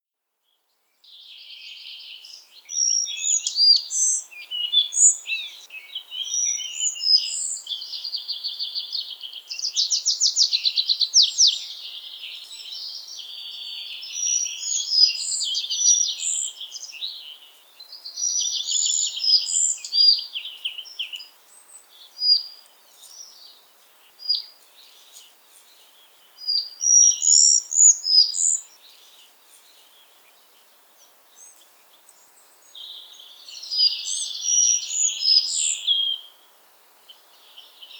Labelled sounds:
Collared Flycatcher (Ficedula albicollis)
- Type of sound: song
- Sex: male
- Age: adult
- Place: Gasteren, Aa en Hunze, Drenthe, Netherlands
- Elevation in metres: 10
- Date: 2021-05-30 14:18
- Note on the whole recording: Had to remove al lot of the sound in the lower frequencies (<2500hz) because of the presence of a lot of twitchers coming to see and hear this bird